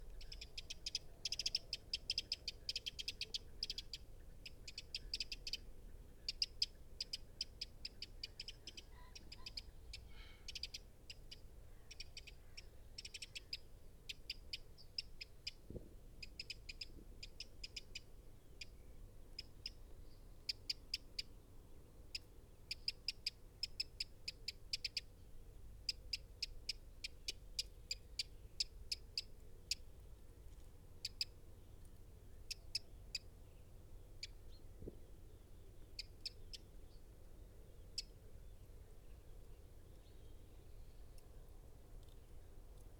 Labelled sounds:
Eurasian Wren (Troglodytes troglodytes)
- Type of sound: call
- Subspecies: troglodytes
- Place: Ryedale District, (near West Lutton), North Yorkshire, England, United Kingdom
- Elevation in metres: 160
- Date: 2019-04-12 06:48